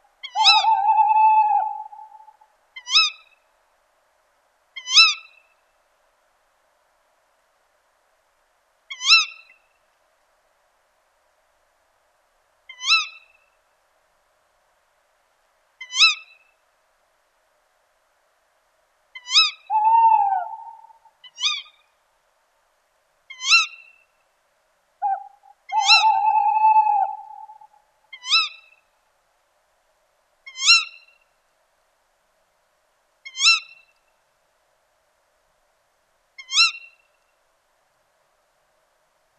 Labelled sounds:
Tawny Owl (Strix aluco)